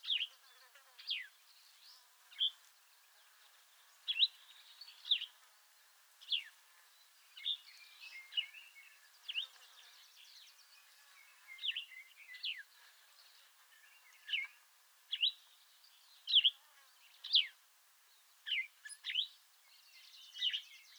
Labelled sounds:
Grey Vireo (Vireo vicinior)
- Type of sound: song